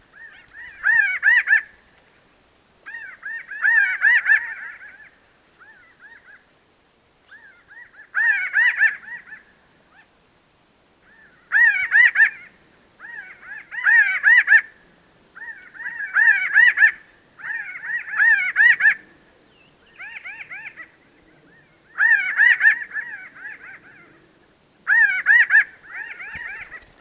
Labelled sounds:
Pinyon Jay (Gymnorhinus cyanocephalus)
- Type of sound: call
- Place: Mosca, Alamosa County, Colorado, United States
- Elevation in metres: 2400
- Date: 2018-03-17 06:49
- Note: A Piñon Jay troupe comes to life at dawn. In this recording, there is one main/close bird plus others in the background